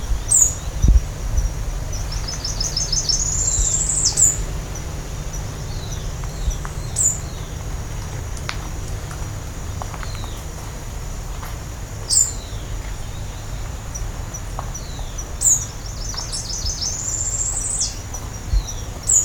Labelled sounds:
Tropical Parula (Setophaga pitiayumi)
- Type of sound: song
- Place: Carlos Pellegrini, Corrientes, Argentina
- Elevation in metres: 70
- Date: 2017-03-28 09:30